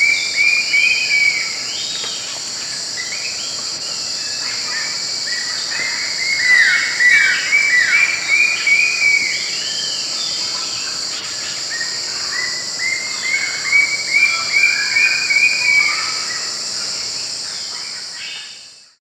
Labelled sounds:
Citron-bellied Attila (Attila citriniventris)
- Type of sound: song